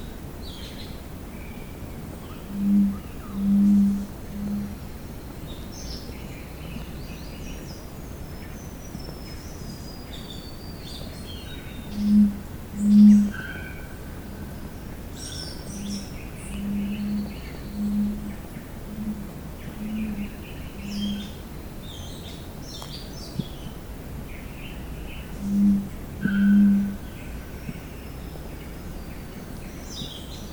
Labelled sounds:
Red-ruffed Fruitcrow (Pyroderus scutatus)
- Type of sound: song